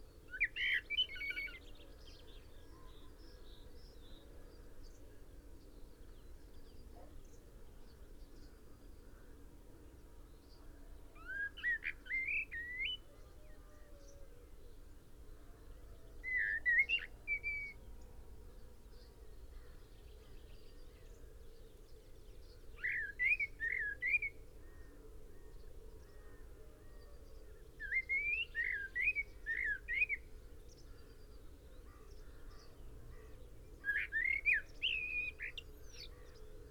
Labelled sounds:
Common Blackbird (Turdus merula)
- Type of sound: song